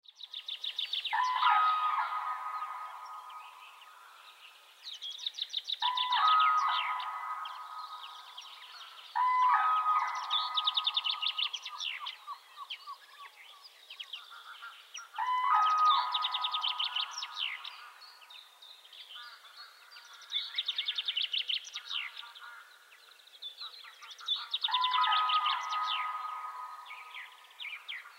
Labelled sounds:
Common Crane (Grus grus)
- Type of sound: song
- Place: Lümanda vald, Saaremaa, Estonia
- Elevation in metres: 0
- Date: 2017-05-05 06:36
- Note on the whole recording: In breeding area. The Cuckoo is the first of the year here. Recorded from Webcam Beaver (Kobras), Lümanda vald, Saaremaa, Estonia